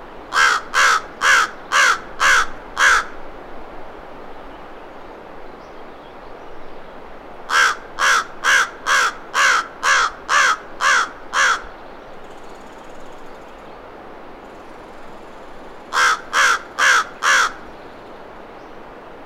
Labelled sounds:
American Crow (Corvus brachyrhynchos)
- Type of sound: call